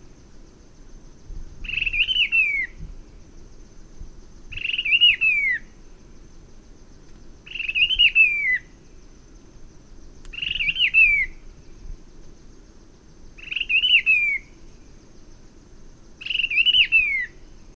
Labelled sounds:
Streak-throated Barwing (Actinodura waldeni)
- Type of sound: song